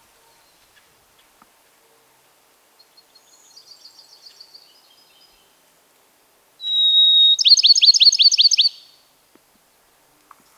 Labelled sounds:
Bachman's Sparrow (Peucaea aestivalis)
- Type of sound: song